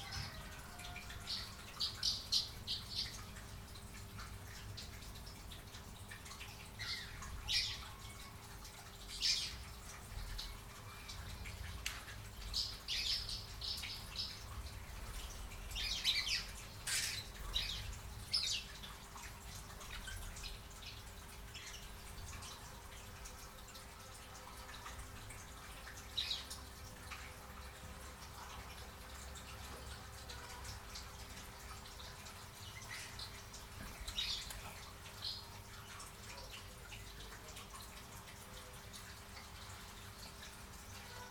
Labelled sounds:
Eurasian Crag Martin (Ptyonoprogne rupestris)